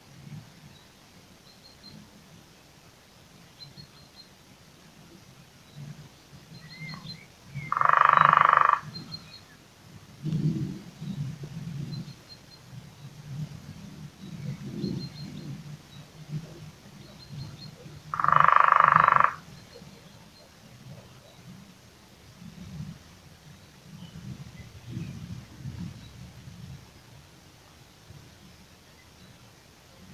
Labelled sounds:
Lesser Spotted Woodpecker (Dryobates minor)
- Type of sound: drumming